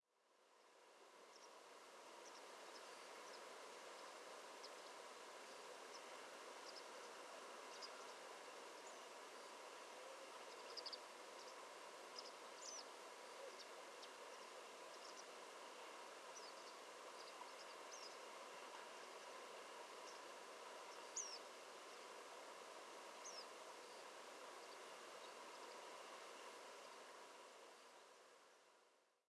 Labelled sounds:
Red-throated Pipit (Anthus cervinus)
- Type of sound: call, flight call
- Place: Landsort, Nynäshamn Municipality, Stockholms län, Sweden
- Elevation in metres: 10
- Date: 2023-09-07 06:00
- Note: Multiple calls from active migrant